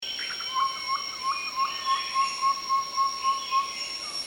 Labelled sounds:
Black-throated Babbler (Stachyris nigricollis)
- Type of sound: song, agitated song
- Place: Sabah: Sepilok, Borneo, Malaysia
- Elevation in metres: 30
- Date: 1996-07-24